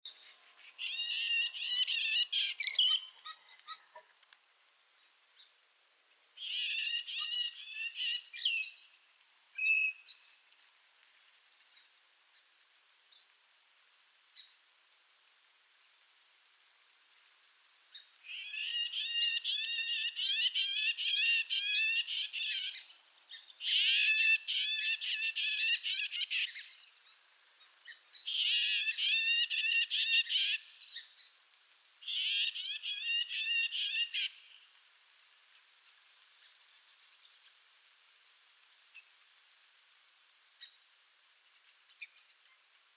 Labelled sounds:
Loggerhead Shrike (Lanius ludovicianus)
- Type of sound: call, song
- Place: San Bernardino National Wildlife Refuge, Cochise County, Arizona, United States
- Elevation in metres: 1100
- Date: 2014-11-07 07:18